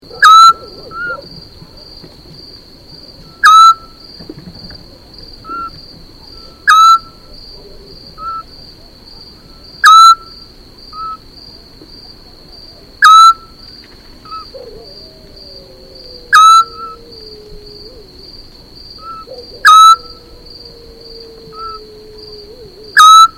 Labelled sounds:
Eurasian Scops Owl (Otus scops)
- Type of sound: song
- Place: Tg. Mures, Transylvania, Romania
- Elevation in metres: 480
- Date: 2009-05-22 23:30
- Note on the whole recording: Male in mouth of the breding hole, female (higher voice) sitting on the branch next to the hole